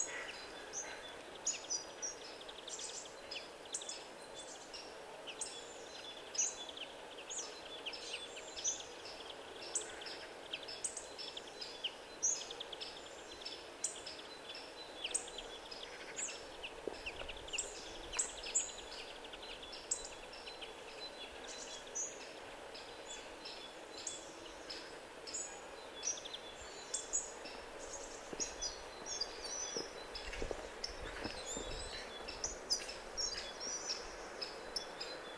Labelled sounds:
Hawfinch (Coccothraustes coccothraustes)
- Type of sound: call